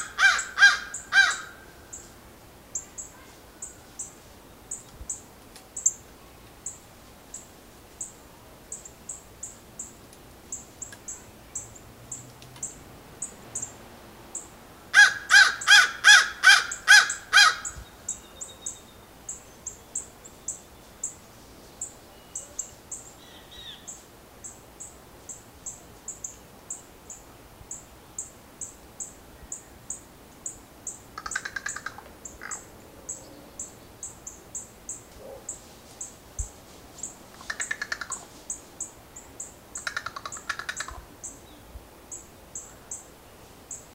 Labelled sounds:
American Crow (Corvus brachyrhynchos)
- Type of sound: call